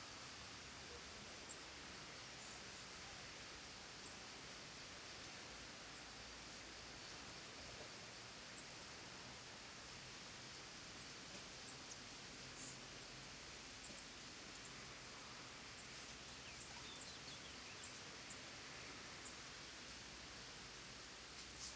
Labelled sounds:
Mediterranean Flycatcher (Muscicapa tyrrhenica)
- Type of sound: call